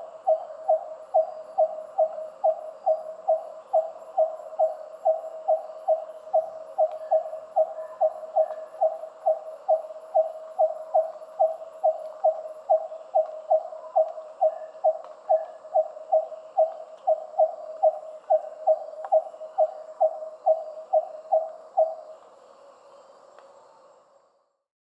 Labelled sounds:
Red-throated Barbet (Psilopogon mystacophanos)